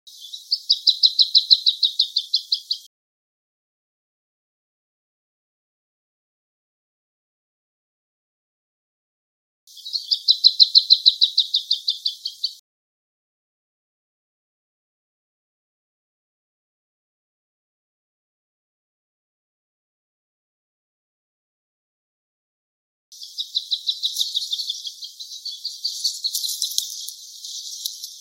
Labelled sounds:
Plain Thornbird (Phacellodomus inornatus)
- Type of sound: song
- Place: Camoruco, Simón Planas, Lara, Venezuela
- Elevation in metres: 380
- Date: 2018-05-05 08:30